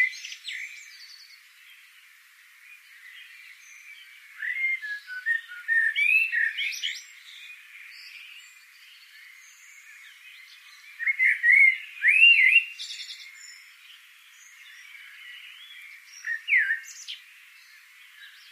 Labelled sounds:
Common Blackbird (Turdus merula)
- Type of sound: song